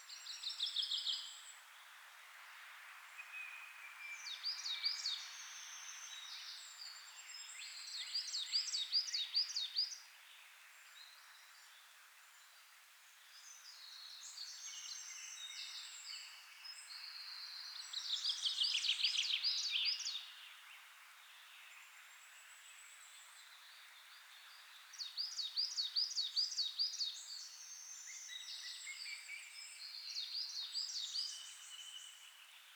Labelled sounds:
Coal Tit (Periparus ater)
- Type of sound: song